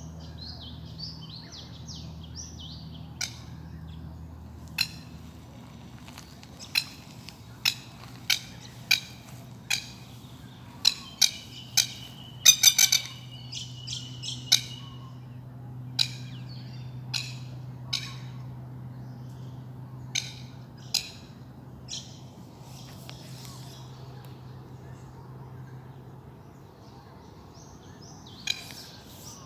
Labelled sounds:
Masked Lapwing (Vanellus miles)
- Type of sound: call